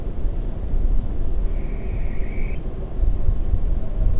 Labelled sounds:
Western Barn Owl (Tyto alba)
- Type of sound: nocturnal flight call
- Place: Marki, Wołomin County, Masovian Voivodeship, Poland
- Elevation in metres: 80
- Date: 2020-04-29 02:30
- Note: Hello. Can it be voice of Tyto alba?